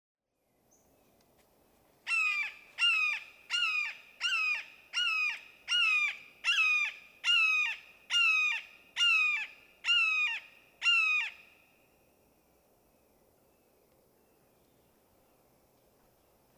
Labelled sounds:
Red-shouldered Hawk (Buteo lineatus)
- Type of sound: call
- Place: Salt Lake WMA, Mims, Brevard County, Florida, United States
- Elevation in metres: 0
- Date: 2017-12-05 06:58
- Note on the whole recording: hidden in forest, calling near sunrise